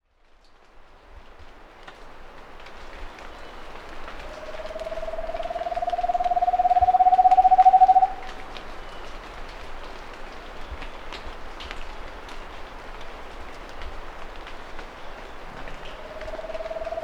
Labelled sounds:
Undulated Antpitta (Grallaria squamigera)
- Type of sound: song
- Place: Iguaque, Colombia
- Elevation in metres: 2600